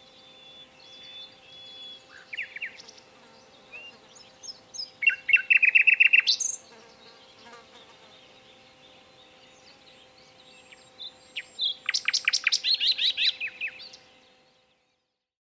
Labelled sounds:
Common Nightingale (Luscinia megarhynchos)
- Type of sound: song